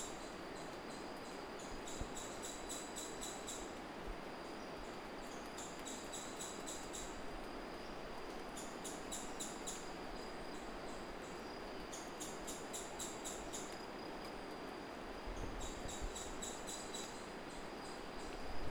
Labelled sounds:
Streak-capped Treehunter (Thripadectes virgaticeps)